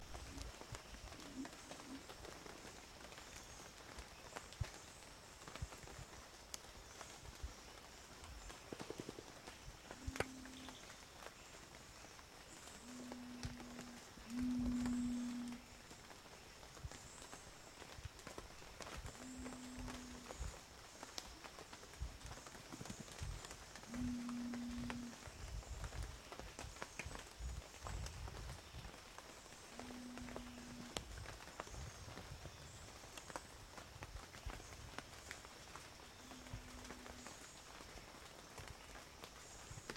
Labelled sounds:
Long-wattled Umbrellabird (Cephalopterus penduliger)
- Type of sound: call
- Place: Esmeraldas: Reserva Jatun Sacha de Bilsa, Ecuador
- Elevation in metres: 550
- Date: 2009-10-02 6:06